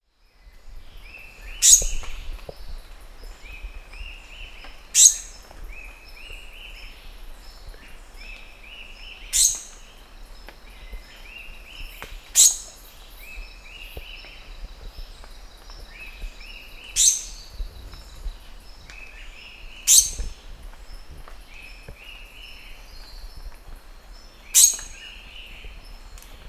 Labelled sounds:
Black-cheeked Gnateater (Conopophaga melanops)
- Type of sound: call
- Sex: male
- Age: adult
- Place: Tapiraí, São Paulo, Brazil
- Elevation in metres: 440
- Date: 2021-01-22 06:30